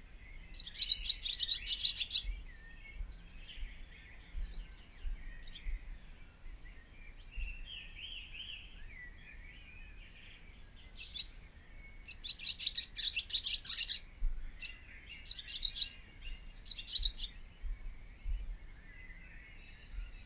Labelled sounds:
Barn Swallow (Hirundo rustica)
- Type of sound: song